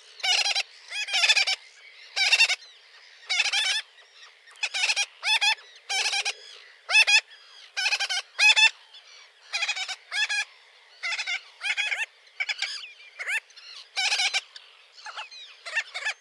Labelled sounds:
Gull-billed Tern (Gelochelidon nilotica)